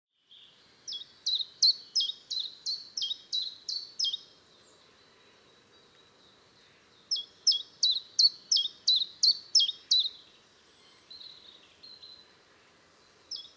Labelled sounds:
Common Chiffchaff (Phylloscopus collybita)
- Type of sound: song
- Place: Zemst, Vlaams-Brabant, Vlaanderen, Belgium
- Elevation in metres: 10
- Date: 2019-03-22 12:00